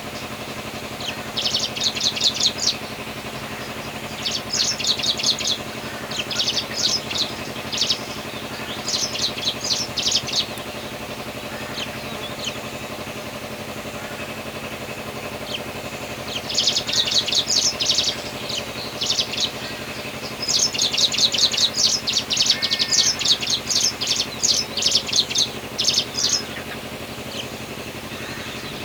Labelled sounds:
Dead Sea Sparrow (Passer moabiticus)
- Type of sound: song
- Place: Nizip, Gaziantep, Turkey
- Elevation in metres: 340
- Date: 2023-05-10 10:30